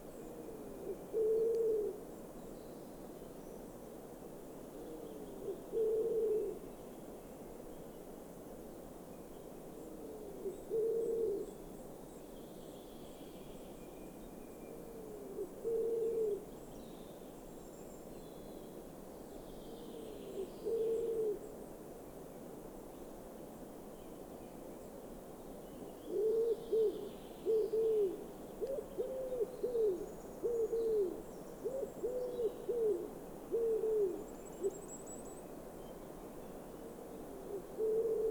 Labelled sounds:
Common Wood Pigeon (Columba palumbus)
- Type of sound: song